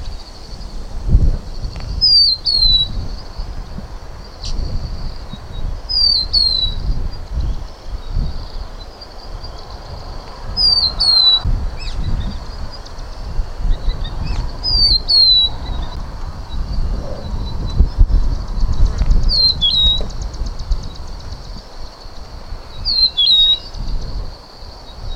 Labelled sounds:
Rufous-naped Lark (Mirafra africana)
- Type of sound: call